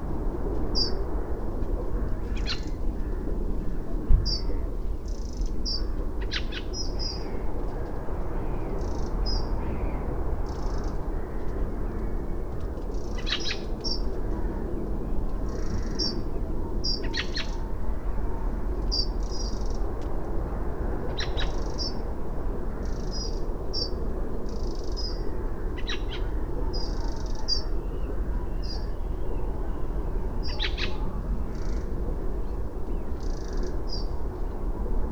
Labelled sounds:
Fieldfare (Turdus pilaris)
- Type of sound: call